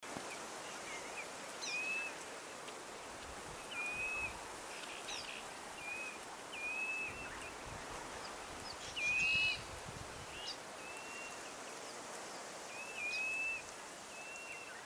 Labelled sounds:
Blue-naped Mousebird (Urocolius macrourus)
- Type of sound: song
- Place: Ol Pajeta Conservancy, Laikipia, Kenya
- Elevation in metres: 1800
- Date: 2015-05-03 09:00